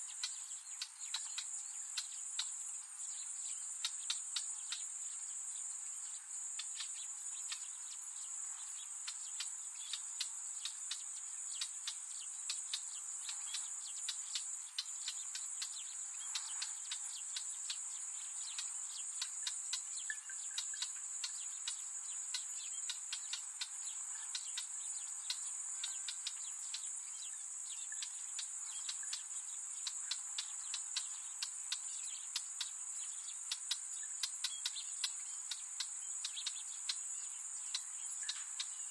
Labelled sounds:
Thick-billed Warbler (Arundinax aedon)
- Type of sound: call